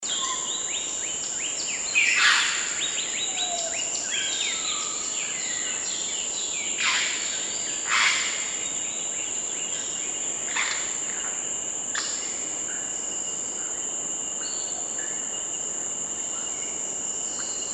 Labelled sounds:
Grey Parrot (Psittacus erithacus)
- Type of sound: call
- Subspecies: erithacus
- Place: Pagué, Príncipe, Sao Tome
- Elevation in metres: 70
- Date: 2016-07-03 06:20